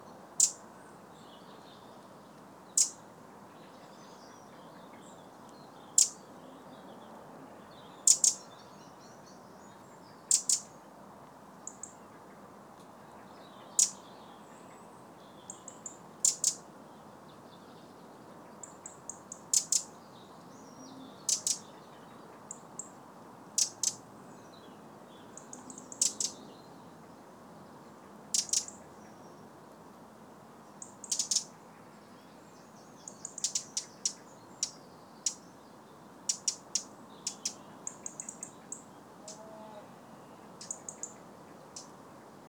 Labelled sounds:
Eurasian Wren (Troglodytes troglodytes)
- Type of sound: call
- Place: near Hessay, York, England, United Kingdom
- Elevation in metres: 20
- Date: 2023-10-29 10:00
- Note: call; unmodified recording